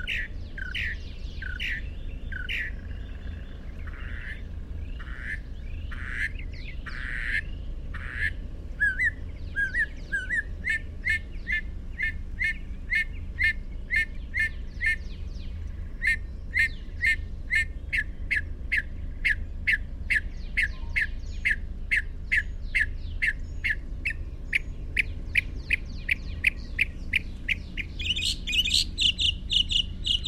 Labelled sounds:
Northern Mockingbird (Mimus polyglottos)
- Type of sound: song